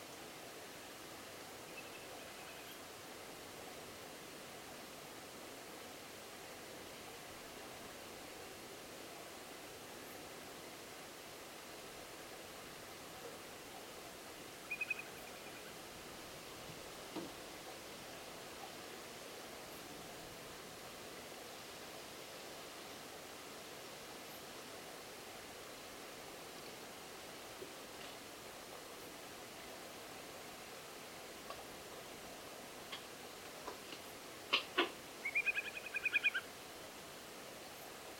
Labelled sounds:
Eurasian Whimbrel (Numenius phaeopus)
- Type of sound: call, flight call, nocturnal flight call
- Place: Great Britain (near Meppershall), Central Bedfordshire, England, United Kingdom
- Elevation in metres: 70
- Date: 2020-07-24 02:25
- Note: Recorder runs all night in garden. No modification to recording but 300Hz low-cut filter set on recorder